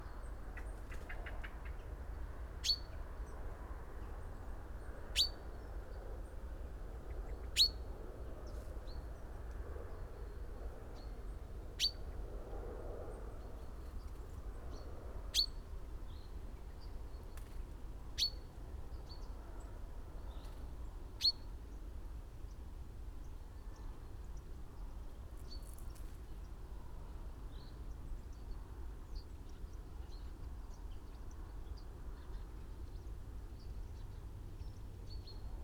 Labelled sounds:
Common Chaffinch (Fringilla coelebs)
- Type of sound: call
- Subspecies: coelebs
- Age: adult
- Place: Ryedale District, (near West Lutton), North Yorkshire, England, United Kingdom
- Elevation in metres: 100
- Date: 2019-10-22 08:16